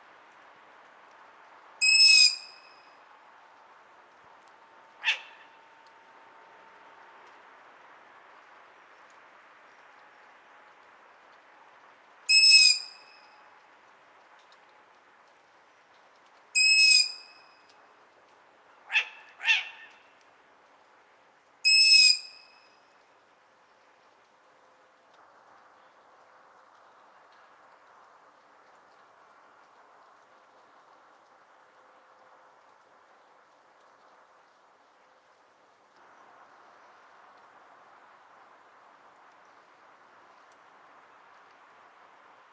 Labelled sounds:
Long-eared Owl (Asio otus)